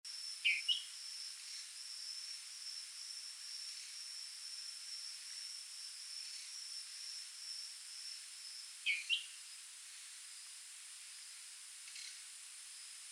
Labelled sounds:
Dwarf Tyrant-Manakin (Tyranneutes stolzmanni)
- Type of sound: song
- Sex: male
- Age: adult
- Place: Chalalán Lodge, Parque Nacional Madidi, La Paz, Bolivia
- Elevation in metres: 360
- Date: 2023-10-30 10:14
- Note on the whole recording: not seen; mid-levels; interval altered at 1:14; loudest 0:15 to 0:40